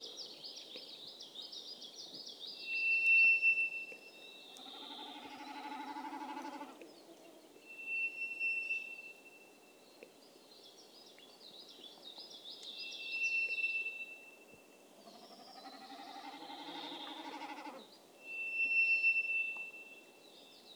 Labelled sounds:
White's Thrush (Zoothera aurea)
- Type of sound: call, song
- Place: Gorod Severoural'sk, Sverdlovskaya oblast', Russian Federation
- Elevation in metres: 260
- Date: 2018-06-11 15:00